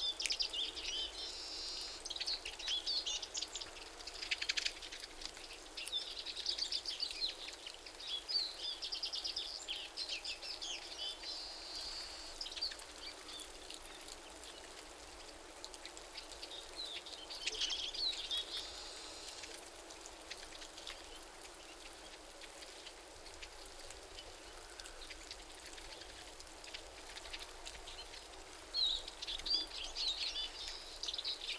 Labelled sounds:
Eurasian Siskin (Spinus spinus)